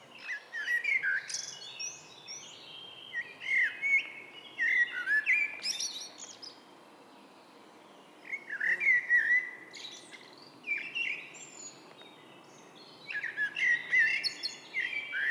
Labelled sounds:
Common Blackbird (Turdus merula)
- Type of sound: song